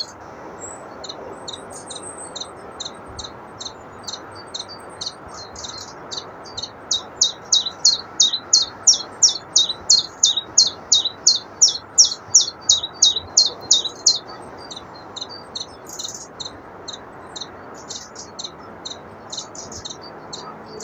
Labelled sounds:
Common Chiffchaff (Phylloscopus collybita)
- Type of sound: song